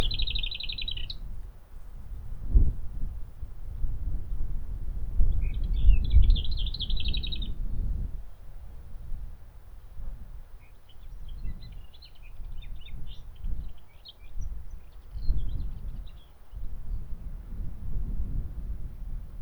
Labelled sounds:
Lesser Whitethroat (Curruca curruca)
- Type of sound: song
- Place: Vezzano, Provincia di Trento, Trentino-Alto Adige, Italy
- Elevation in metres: 1800
- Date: 2018-06-15 10:40